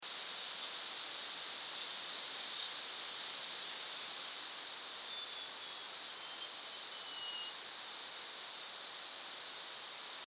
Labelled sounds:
Blue Whistling Thrush (Myophonus caeruleus)
- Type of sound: call
- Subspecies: dichrorhynchus
- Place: Tapan Road, West Sumatra, Sumatra, Indonesia
- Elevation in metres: 900
- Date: 2016-07-09 13:30